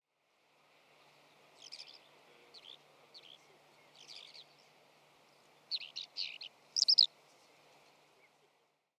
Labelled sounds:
Eurasian Skylark (Alauda arvensis)
- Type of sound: song
- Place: Ottenby, Öland, Sweden
- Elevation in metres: 0
- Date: 2023-04-09 08:30